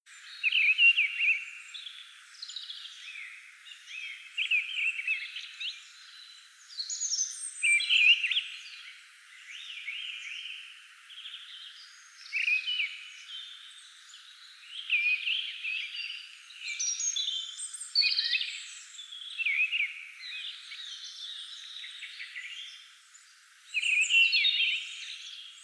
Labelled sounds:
Mistle Thrush (Turdus viscivorus)
- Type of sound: song
- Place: Baarn, Baarn, Utrecht, Netherlands
- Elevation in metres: 10
- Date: 2016-03-23 15:00